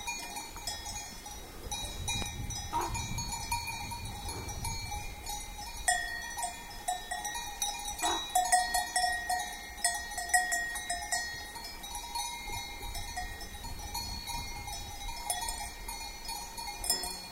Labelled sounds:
Northern Raven (Corvus corax)